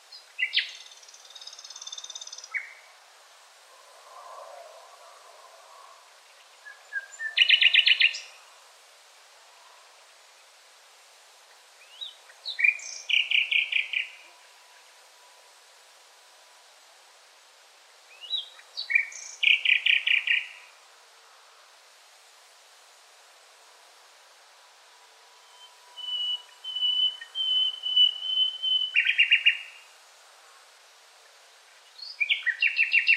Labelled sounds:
Common Nightingale (Luscinia megarhynchos)
- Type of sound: song